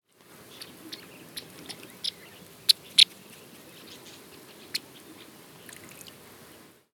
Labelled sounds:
Red-capped Plover (Charadrius ruficapillus)
- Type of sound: call
- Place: Peery Lake, Paroo Darling NP, New South Wales, Australia
- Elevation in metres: 80
- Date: 2020-08-28 08:00